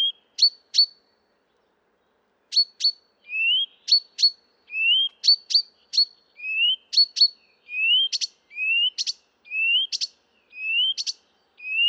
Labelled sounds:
Blyth's Reed Warbler (Acrocephalus dumetorum)
- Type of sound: song